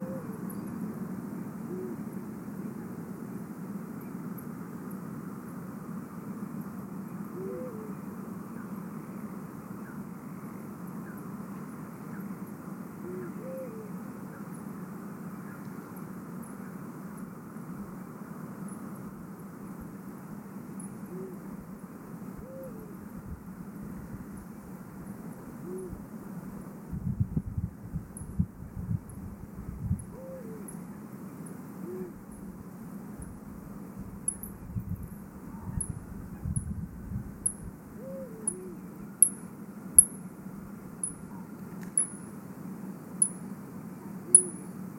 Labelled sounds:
Eurasian Eagle-Owl (Bubo bubo)
- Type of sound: call, song
- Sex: female, male
- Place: Korinthia, Peloponnese, Peloponnisos Dytiki Ellada ke Ionio, Greece
- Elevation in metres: 10
- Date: 2017-03-03 19:00